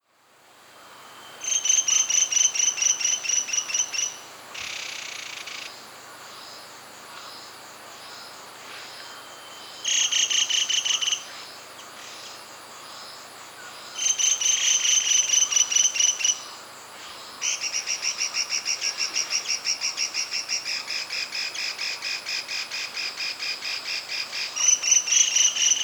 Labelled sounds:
Dark-backed Sibia (Heterophasia melanoleuca)
- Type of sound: call
- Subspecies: radcliffei
- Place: Doi Lang West Slope, Doi Pha Hom Pok National Park, Fang, Chiang Mai, Thailand
- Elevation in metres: 1700
- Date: 2019-02-23 14:20
- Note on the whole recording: Same birds as XC463392 & XC463394